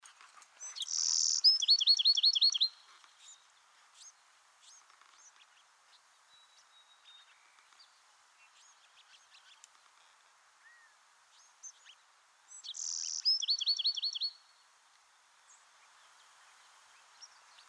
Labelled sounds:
Bewick's Wren (Thryomanes bewickii)
- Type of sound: call, song
- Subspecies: charienturus
- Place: Lake Hodges, San Diego, California, United States
- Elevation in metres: 100
- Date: 1995-04-09